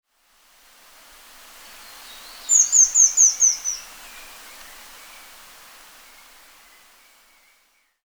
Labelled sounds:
Pin-tailed Manakin (Ilicura militaris)
- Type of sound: canto
- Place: Trilha do Tanque Grande, Brazil
- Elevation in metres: 1280
- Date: 2019-10-21 06:55